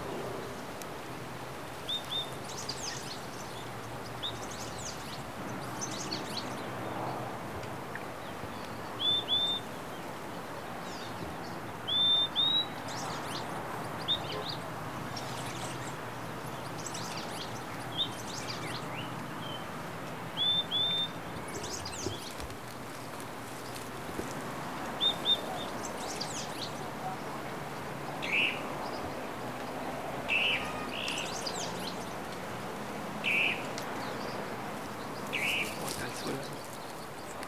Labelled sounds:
Trinidad Euphonia (Euphonia trinitatis)
- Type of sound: song